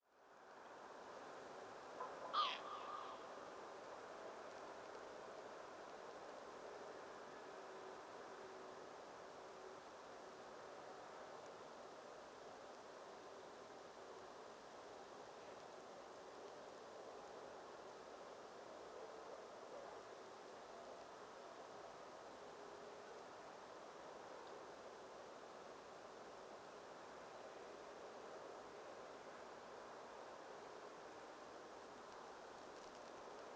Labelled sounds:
Eurasian Bittern (Botaurus stellaris)
- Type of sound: nocturnal flight call
- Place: Tarnos, Landes, Nouvelle-Aquitaine, France
- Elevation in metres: 40
- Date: 2021-10-13 21:42